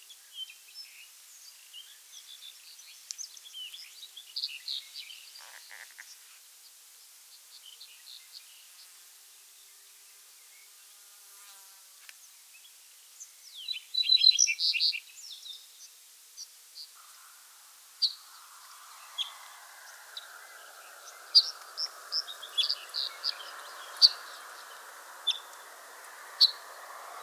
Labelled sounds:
Cinereous Bunting (Emberiza cineracea)